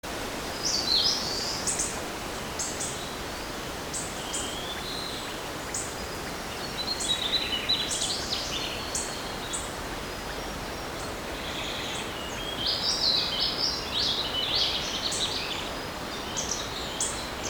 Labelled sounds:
Hawfinch (Coccothraustes coccothraustes)
- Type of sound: call
- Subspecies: shulpini
- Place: Gornyy Khutor, Chernigovskiy rayon, Primorskiy kray, Russian Federation
- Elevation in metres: 180
- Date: 2015-05-20 08:00